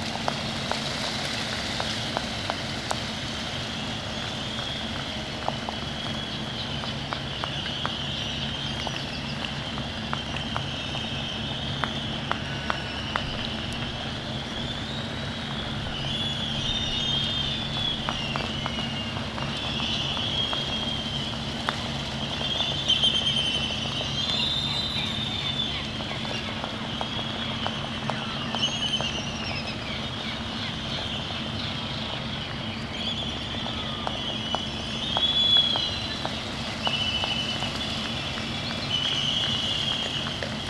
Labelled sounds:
Laysan Albatross (Phoebastria immutabilis)